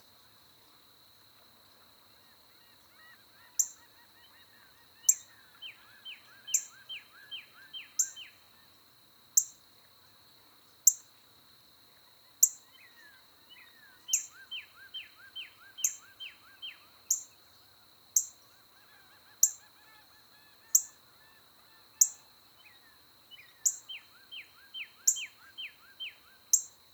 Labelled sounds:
Northern Cardinal (Cardinalis cardinalis)